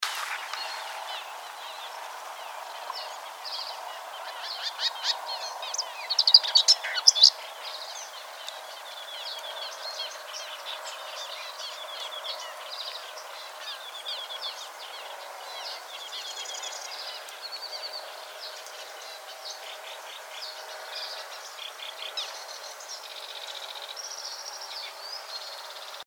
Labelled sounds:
Little Gull (Hydrocoloeus minutus)
- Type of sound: flight call
- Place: Oder River, Police, Western Pomerania, Poland
- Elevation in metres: 0
- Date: 2022-05-02 09:30
- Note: few birds flying